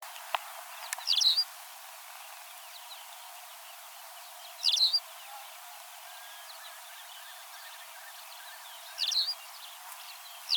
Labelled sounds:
Tawny Pipit (Anthus campestris)
- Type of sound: song
- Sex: male
- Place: Yrgyz District, Aktobe, Kazakhstan
- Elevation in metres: 120
- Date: 2014-05-17 04:00